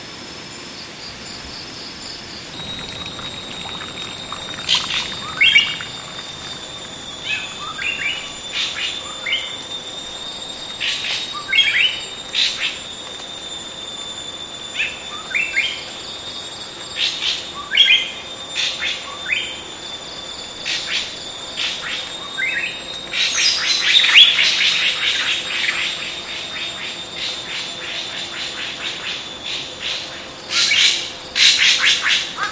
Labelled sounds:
Greater Racket-tailed Drongo (Dicrurus paradiseus)
- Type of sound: call